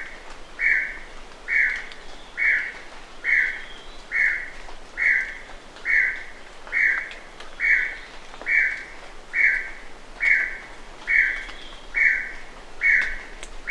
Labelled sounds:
Tawny-breasted Tinamou (Nothocercus julius)
- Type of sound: song